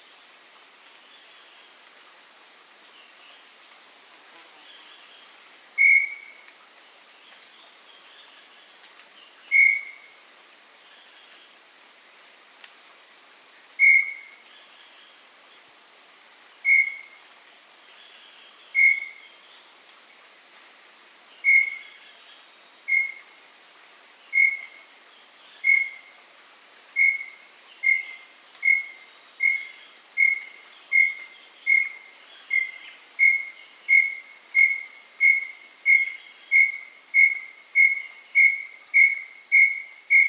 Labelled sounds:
Brown Tinamou (Crypturellus obsoletus)
- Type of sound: song